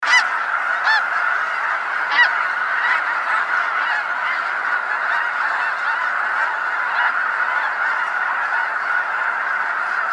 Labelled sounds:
Ross's Goose (Anser rossii)
- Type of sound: flight call
- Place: Bosque Del Apache NWR, Socorro county, New Mexico, United States
- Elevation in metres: 1400
- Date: 2017-12-16 10:05